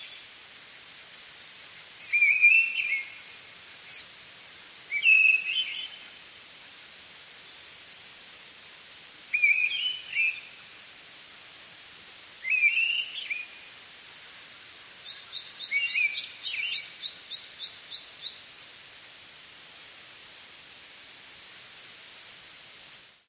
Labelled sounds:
Bassian Thrush (Zoothera lunulata)